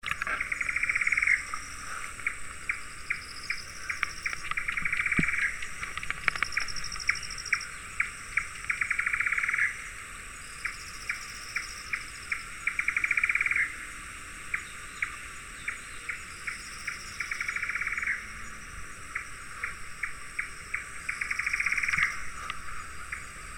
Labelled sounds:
Indian Nightjar (Caprimulgus asiaticus)
- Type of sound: call
- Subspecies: asiaticus
- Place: Kalapet, Villupuram, Tamil Nadu, India
- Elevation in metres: 30
- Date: 2014-05-03 18:30